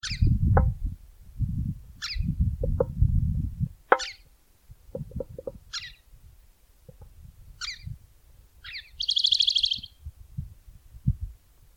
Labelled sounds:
Canyon Towhee (Melozone fusca)
- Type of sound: call, song
- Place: Buenos Aires NWR HQ, Pima County, Arizona, United States
- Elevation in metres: 1100
- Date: 2017-02-05 09:30